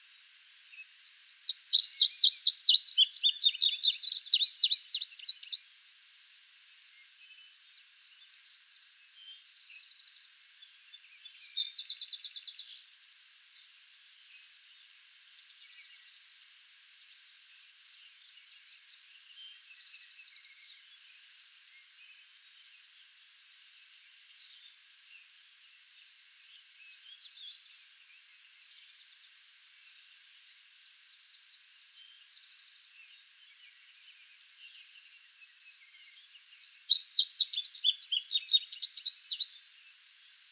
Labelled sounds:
Indigo Bunting (Passerina cyanea)
- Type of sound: song
- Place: Tawas Point State Park (near East Tawas), Iosco County, Michigan, United States
- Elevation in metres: 180
- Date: 2023-05-19 07:07